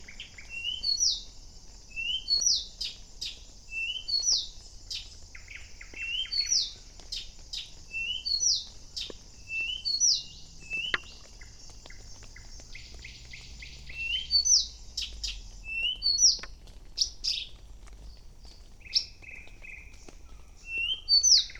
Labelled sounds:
Blyth's Reed Warbler (Acrocephalus dumetorum)
- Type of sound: song
- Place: Eka, Trögden, Uppland, Sweden
- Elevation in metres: 0
- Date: 2021-06-12 23:17
- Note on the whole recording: SNR 53dB(ISO/ITU)